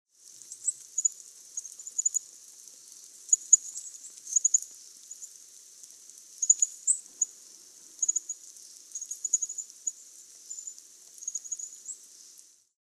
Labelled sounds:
Maroon-backed Accentor (Prunella immaculata)